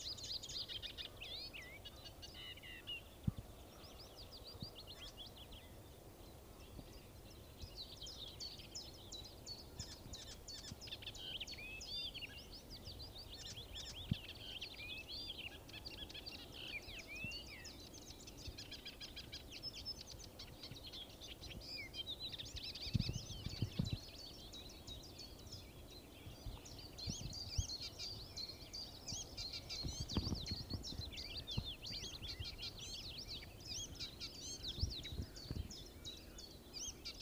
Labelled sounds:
Marsh Warbler (Acrocephalus palustris)
- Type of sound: song